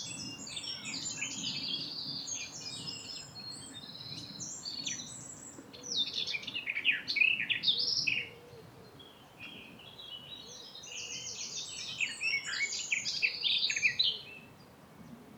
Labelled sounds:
Garden Warbler (Sylvia borin)
- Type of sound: song